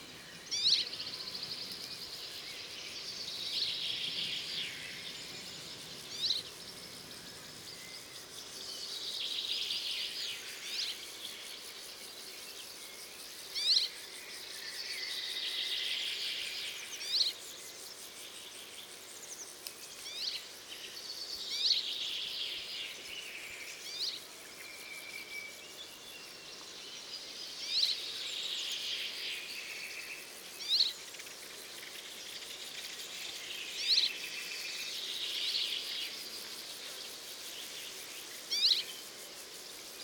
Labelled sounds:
Rock Sparrow (Petronia petronia)
- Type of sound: call
- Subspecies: petronia
- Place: Lesvos, Northern Aegean, Egeo, Greece
- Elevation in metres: 160
- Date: 2016-06-01 11:00